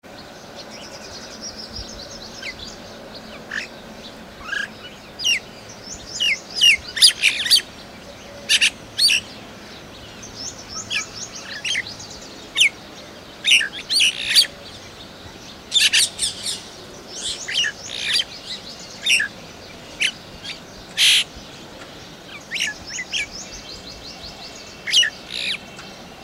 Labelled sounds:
Common Myna (Acridotheres tristis)
- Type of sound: call, song
- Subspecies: tristis
- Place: The Estate, Sultanpur, Delhi, India
- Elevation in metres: 200
- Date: 2011-03-13